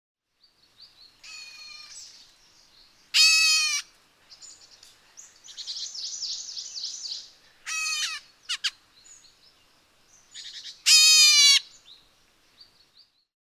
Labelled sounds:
Black Bulbul (Hypsipetes leucocephalus)
- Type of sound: call
- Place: Srinagar--Shankaracharya Forest, Jammu and Kashmir, India
- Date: 2019-07-05 5:25